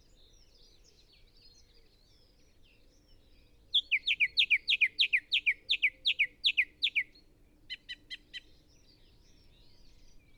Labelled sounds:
Song Thrush (Turdus philomelos)
- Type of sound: song